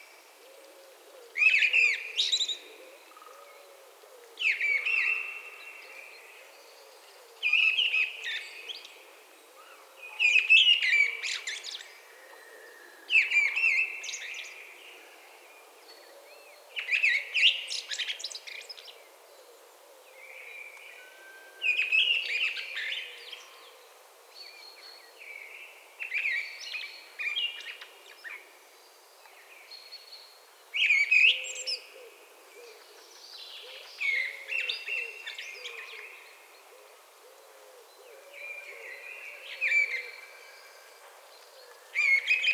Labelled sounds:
Mistle Thrush (Turdus viscivorus)
- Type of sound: song